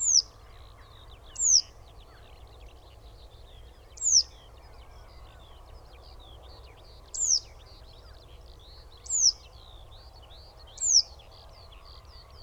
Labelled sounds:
Western Yellow Wagtail (Motacilla flava)